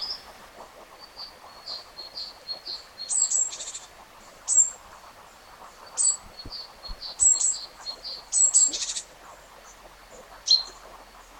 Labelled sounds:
Great Tit (Parus major)
- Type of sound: call